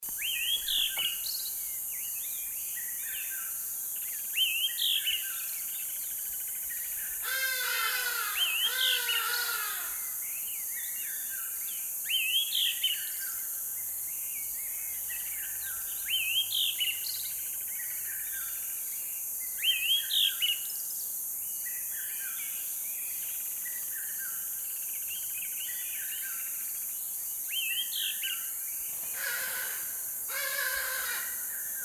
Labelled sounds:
Kurrichane Thrush (Turdus libonyana)
- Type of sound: song
- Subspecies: libonyana
- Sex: male
- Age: adult
- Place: Emakhazeni Local Municipality (near Emgwenya), Nkangala, Mpumalanga, South Africa
- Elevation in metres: 1100
- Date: 2011-01-08 05:30